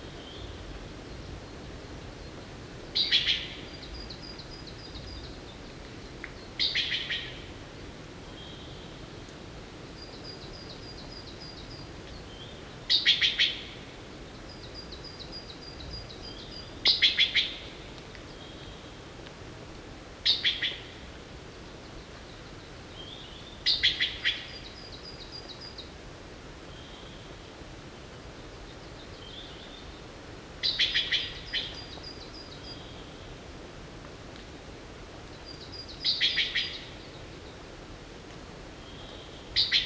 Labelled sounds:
Yellow-billed Blue Magpie (Urocissa flavirostris)
- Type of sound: call